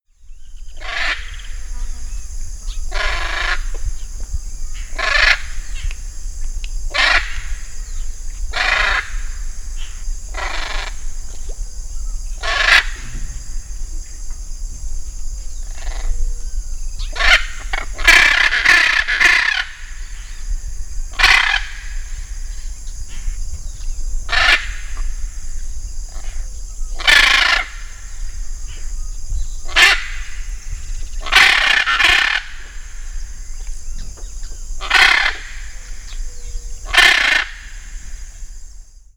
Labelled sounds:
Hyacinth Macaw (Anodorhynchus hyacinthinus)
- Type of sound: song
- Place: Rio Claro region, Poconé, Mato Grosso, Brazil
- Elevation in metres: 120
- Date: 2009-05-13 16:00